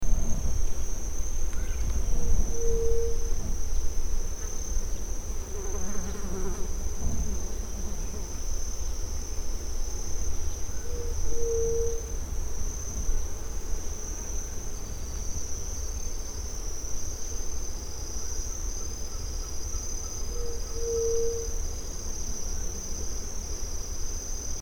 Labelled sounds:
White-tipped Dove (Leptotila verreauxi)
- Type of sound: song
- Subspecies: chalcauchenia
- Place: Forestal Belga (Cruce Caballero), San Pedro, Misiones, Argentina
- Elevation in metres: 420
- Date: 2019-10-10 10:00
- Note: BLL512-75 "AVES ARGENTINAS/AOP Inventario Fauna"